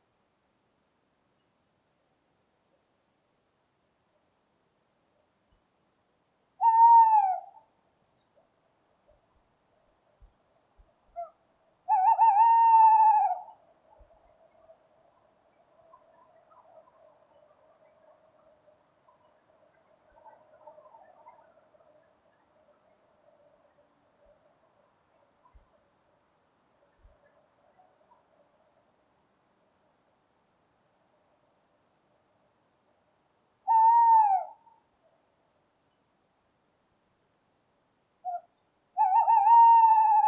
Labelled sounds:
Tawny Owl (Strix aluco)